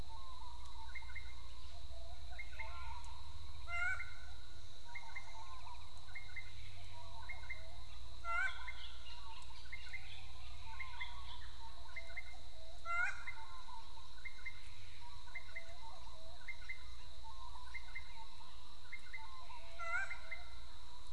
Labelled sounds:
Silver-crowned Friarbird (Philemon argenticeps)
- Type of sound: call
- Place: NOU01, Kakadu, West Arnhem Shire, Northern Territory, Australia
- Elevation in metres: 30
- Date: 2018-04-17 6:50